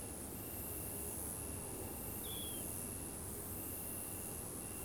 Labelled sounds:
Dunlin (Calidris alpina)
- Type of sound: call, flight call, nocturnal flight call
- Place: Arrondissement de la Rochelle (near Saint-Xandre), Charente-Maritime, Nouvelle-Aquitaine, France
- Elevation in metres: 20
- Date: 2023-08-16 22:10